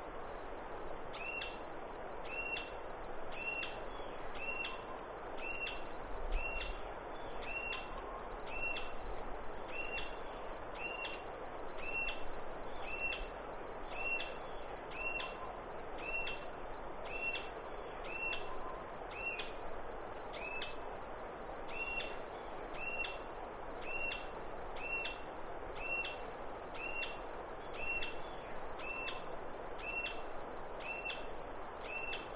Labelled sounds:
Bluish-fronted Jacamar (Galbula cyanescens)
- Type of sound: call